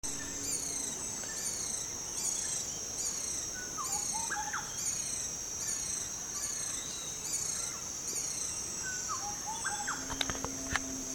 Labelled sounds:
Violet-bellied Hummingbird (Chlorestes julie)
- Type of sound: song
- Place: Yondó, Antioquia, Colombia
- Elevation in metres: 120
- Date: 2012-12-17